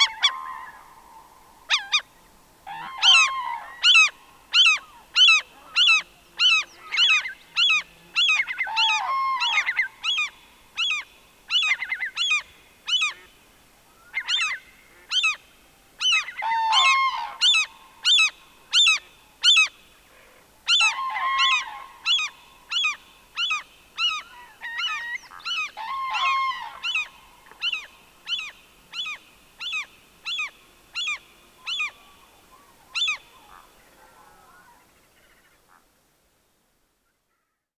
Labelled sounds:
Common Gull (Larus canus)
- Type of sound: alarm call